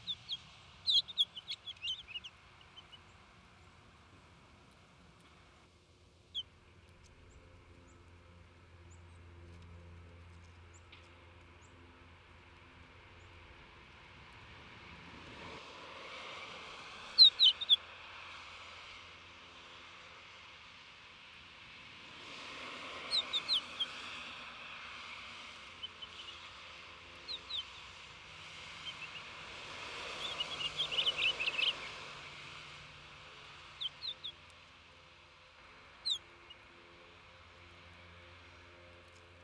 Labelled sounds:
Pine Grosbeak (Pinicola enucleator)
- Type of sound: call